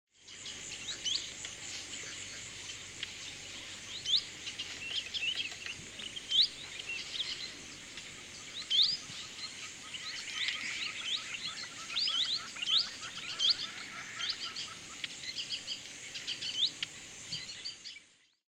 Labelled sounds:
Red-billed Firefinch (Lagonosticta senegala)
- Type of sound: call
- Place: Janjanbureh, Janjanbureh, Central River, Gambia
- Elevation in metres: 10
- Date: 2018-06-22 17:30